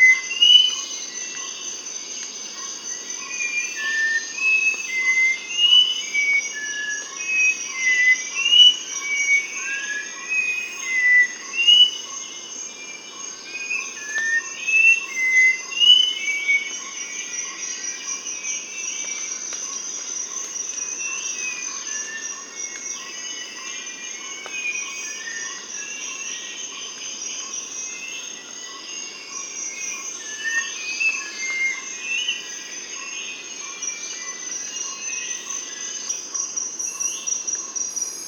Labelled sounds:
Sooty-capped Babbler (Malacopteron affine)
- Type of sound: song